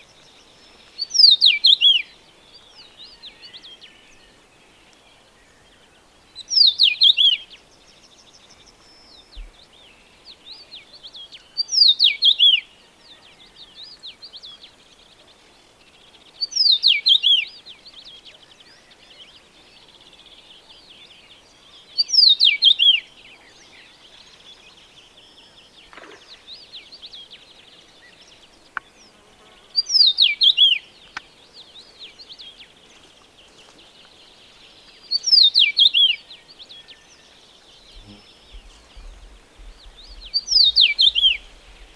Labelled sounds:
Common Rosefinch (Carpodacus erythrinus)
- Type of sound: song